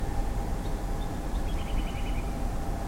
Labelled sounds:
Little Grebe (Tachybaptus ruficollis)
- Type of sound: NFC, flight call
- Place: Sainte-Foy-d'Aigrefeuille, Haute-Garonne, Occitanie, France
- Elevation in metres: 170
- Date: 2019-03-20 01:30